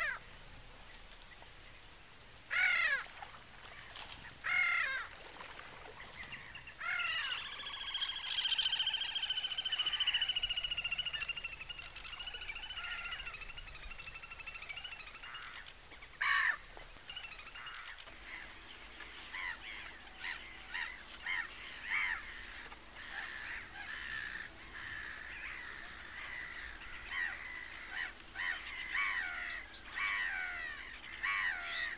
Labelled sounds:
Black-headed Gull (Chroicocephalus ridibundus)